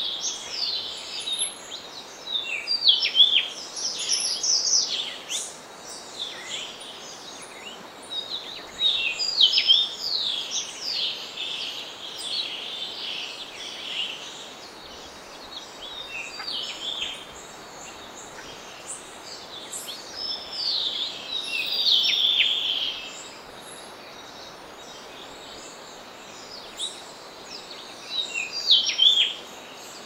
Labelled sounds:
Rufous-breasted Wren (Pheugopedius rutilus)